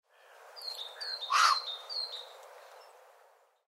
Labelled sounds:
Black-crowned Night Heron (Nycticorax nycticorax)
- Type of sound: flight call
- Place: Westduinen oost, Den Haag, ZH, Netherlands
- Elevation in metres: 14
- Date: 2011-02-07 08:45